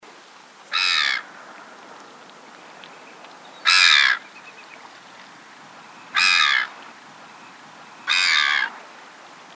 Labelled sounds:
Brown-hooded Gull (Chroicocephalus maculipennis)
- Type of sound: flight call
- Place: Puerto Montt city, Llanquihue, Los Lagos, Chile
- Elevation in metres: 2
- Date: 2020-02-24 20:45
- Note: DCB 797-7